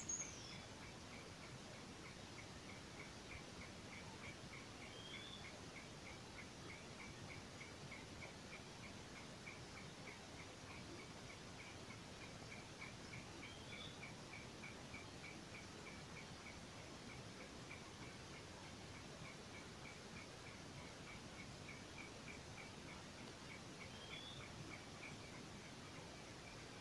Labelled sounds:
Blackish Tapaculo (Scytalopus latrans)
- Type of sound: song